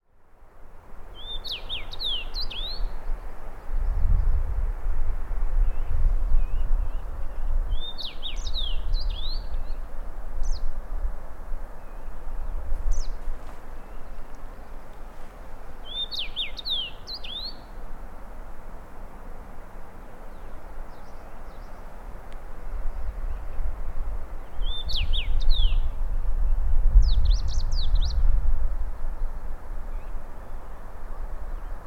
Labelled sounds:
Common Rosefinch (Carpodacus erythrinus)
- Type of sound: song
- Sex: male
- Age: adult
- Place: Jyrgalan - area around village, Kyrgyzstan
- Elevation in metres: 2300
- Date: 2022-07-15 08:00
- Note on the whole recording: Male singing from very tall tree